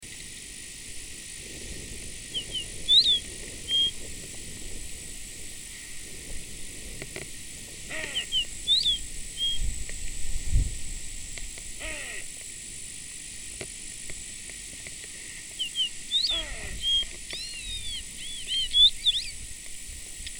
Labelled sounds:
Ibera Seedeater (Sporophila digiacomoi)
- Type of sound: song
- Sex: male
- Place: Estancia San Alonso (CLT), Corrientes, Argentina
- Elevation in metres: 60
- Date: 2010-12-28 15:30
- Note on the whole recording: Sporophila digiacomoi sp nov. (López-Lanús 2015). BLL 299-036. Extracto